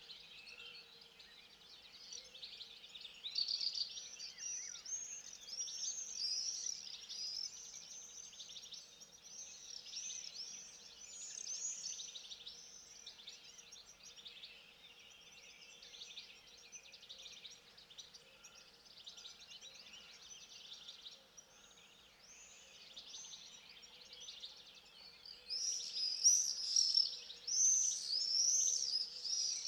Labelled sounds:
Common Swift (Apus apus)
- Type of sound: flight call